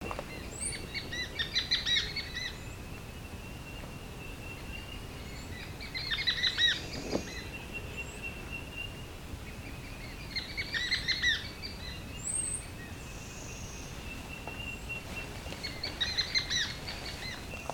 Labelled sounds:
Rusty-headed Spinetail (Synallaxis fuscorufa)
- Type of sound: song
- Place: San Lorenzo road, Santa Marta mountains, Magdalena, Colombia
- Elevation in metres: 2200
- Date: 2016-04-05 09:00